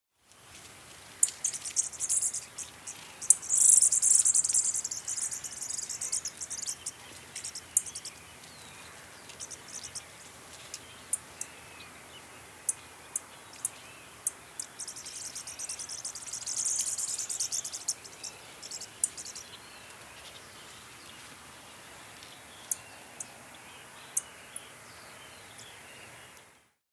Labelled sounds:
Olive Sparrow (Arremonops rufivirgatus)
- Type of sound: call
- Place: Santa Ana National Wildlife Refuge, Texas, United States
- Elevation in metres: 30
- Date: 2016-12-21 08:37
- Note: pair interacting